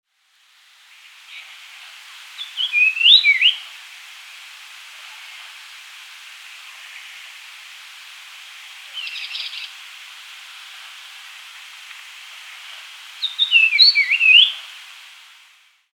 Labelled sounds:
Mountain Fulvetta (Alcippe peracensis)
- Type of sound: song
- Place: Bukit Fraser, border of Pahang and Selangor, Malaysia